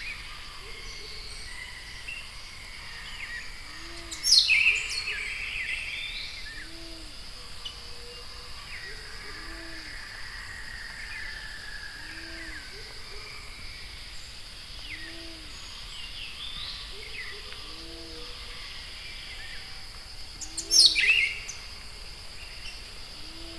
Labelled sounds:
Buff-throated Saltator (Saltator maximus)
- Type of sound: song